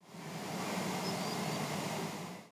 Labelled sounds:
Common Sandpiper (Actitis hypoleucos)
- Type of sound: nocturnal flight call
- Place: Cordes-sur-Ciel, Tarn, Occitanie, France
- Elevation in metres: 280
- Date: 2020-08-31 01:55